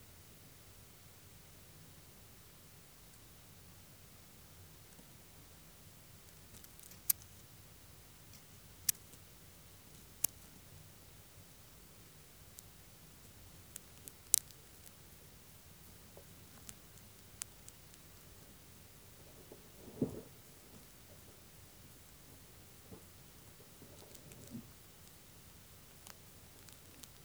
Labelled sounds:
Locusta migratoria